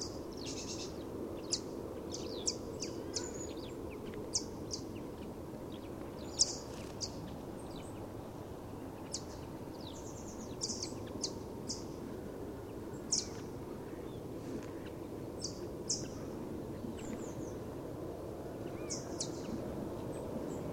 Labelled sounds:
Zitting Cisticola (Cisticola juncidis)
- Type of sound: call